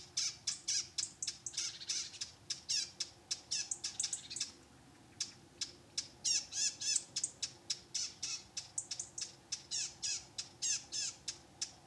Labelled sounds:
Eurasian Blackcap (Sylvia atricapilla)
- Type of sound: alarm call